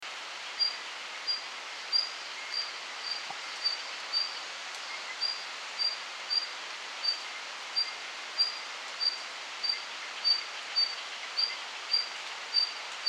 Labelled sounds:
Usambara Akalat (Sheppardia montana)
- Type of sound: call
- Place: Magamba Forest, Mazumbai Forest Reserve, Tanga, Tanzania
- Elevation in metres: 1700
- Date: 2017-10-23 09:30
- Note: Same bird as XC429842